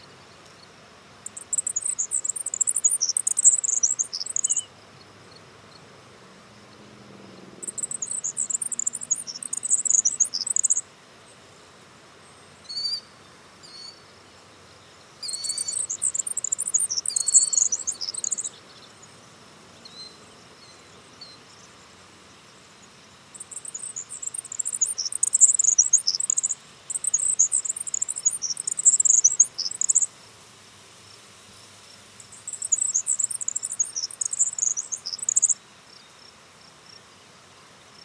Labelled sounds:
Grasshopper Sparrow (Ammodramus savannarum)
- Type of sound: call